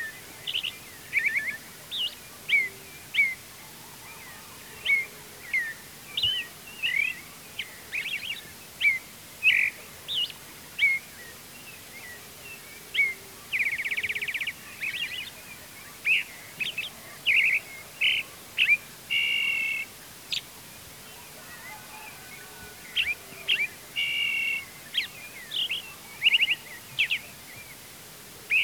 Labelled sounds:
Creamy-bellied Thrush (Turdus amaurochalinus)
- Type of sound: song